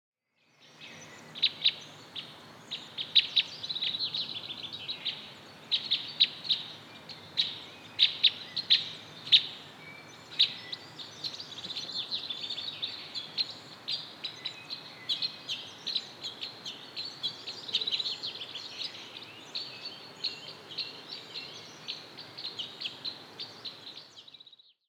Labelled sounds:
Red Crossbill (Loxia curvirostra)
- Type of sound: call
- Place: Sierra de Cazorla Comarca (near Cazorla), Jaén, Andalucía, Spain
- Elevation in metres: 1400
- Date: 2018-04-17 08:30